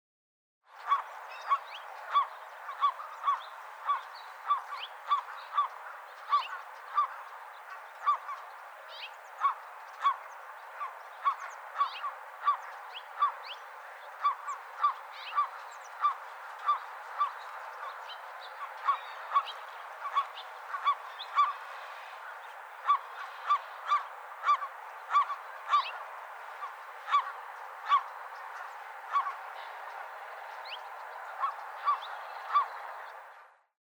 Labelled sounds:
Western Gull (Larus occidentalis)
- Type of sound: call
- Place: J Street Marina, Chula Vista, San Diego Co, California, United States
- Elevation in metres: 0
- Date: 2012-12-01 06:35